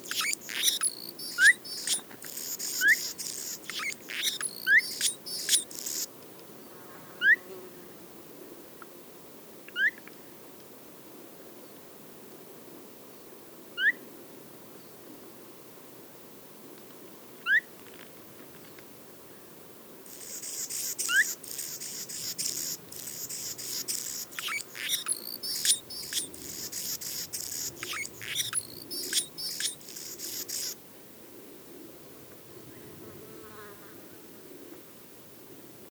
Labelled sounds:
Anna's Hummingbird (Calypte anna)
- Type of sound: song